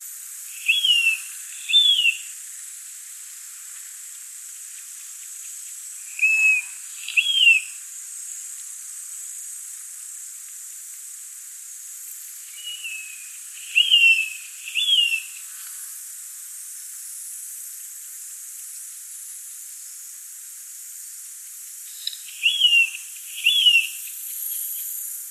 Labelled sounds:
Eastern Buzzard (Buteo japonicus)
- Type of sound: call
- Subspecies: japonicus
- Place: Onon Gol Camp #1, Mongolia
- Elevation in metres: 1132
- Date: 2010-07-28 11:00